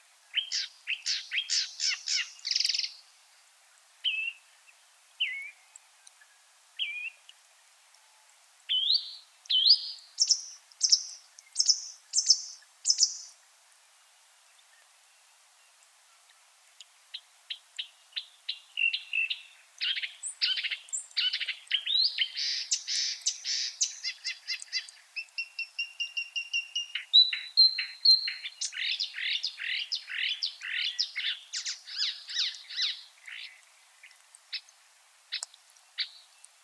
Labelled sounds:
Marsh Warbler (Acrocephalus palustris)
- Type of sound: song